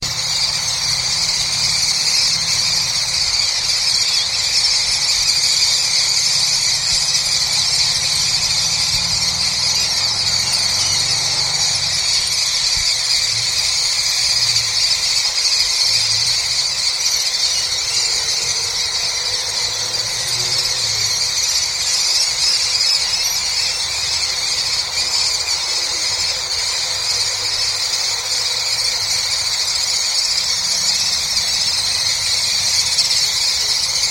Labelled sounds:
Amur Falcon (Falco amurensis)
- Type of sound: call
- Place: Newcastle, Amajuba, KwaZulu-Natal, South Africa
- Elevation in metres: 1200
- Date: 2015-01-24 19:20
- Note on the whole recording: Large roost in Newcastle, South Africa, birds already roosting and others coming in by the thousand